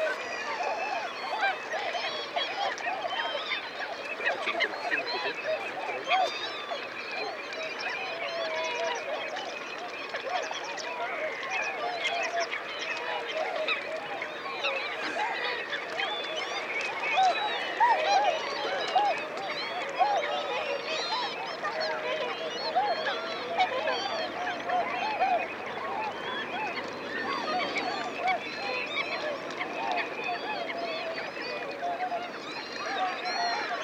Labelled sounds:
Tundra Swan (Cygnus columbianus)
- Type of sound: call